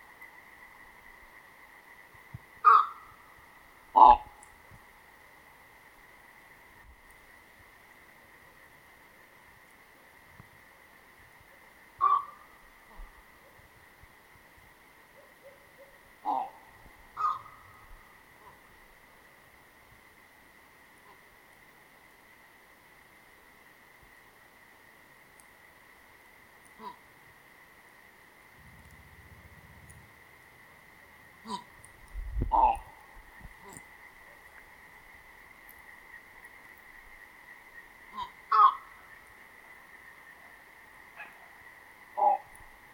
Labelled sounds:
Eurasian Bittern (Botaurus stellaris)